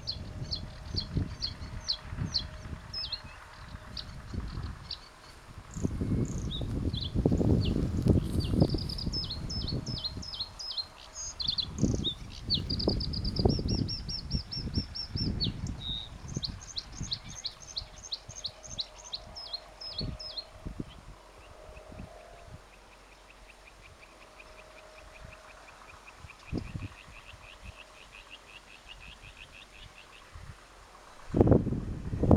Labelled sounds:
Bluethroat (Luscinia svecica)